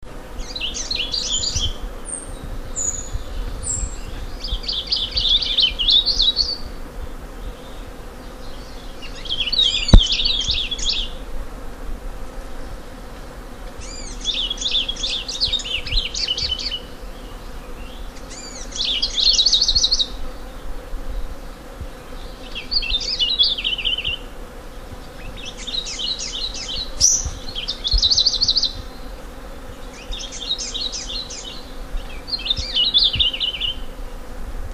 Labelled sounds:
Sulawesi Leaf Warbler (Phylloscopus nesophilus)
- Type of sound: song
- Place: Gunung Rorekautimbu, Central Sulawesi, Indonesia
- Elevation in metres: 2200
- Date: 2009-12-06